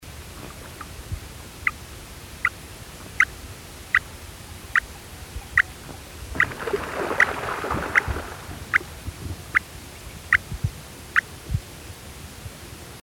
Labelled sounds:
Silvery Grebe (Podiceps occipitalis)
- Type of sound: call
- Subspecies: juninensis
- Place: Jujuy: Lagunilla de Pozuelos, Argentina
- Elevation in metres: 3765
- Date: 2009-03-20
- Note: Tape ref. A 443-446